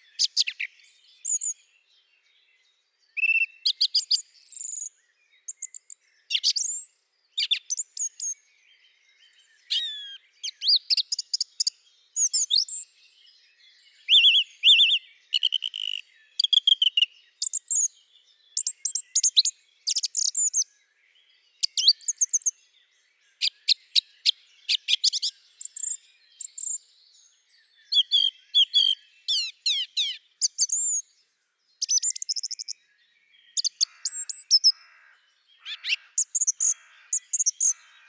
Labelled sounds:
Song Thrush (Turdus philomelos)
- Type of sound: song